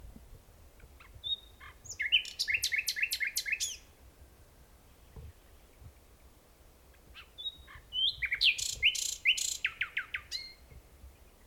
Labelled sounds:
Common Nightingale (Luscinia megarhynchos)
- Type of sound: song
- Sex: male
- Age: adult
- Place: Arrondissement d'Abbeville (near Saint-Quentin-en-Tourmont), Somme, Hauts-de-France, France
- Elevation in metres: 10
- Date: 2021-04-24 00:38